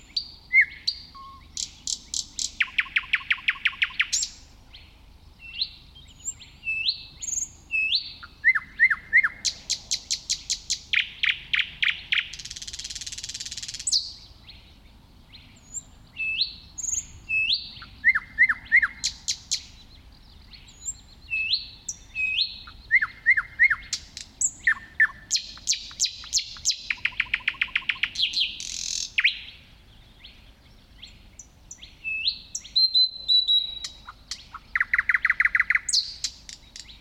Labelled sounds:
Thrush Nightingale (Luscinia luscinia)
- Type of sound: song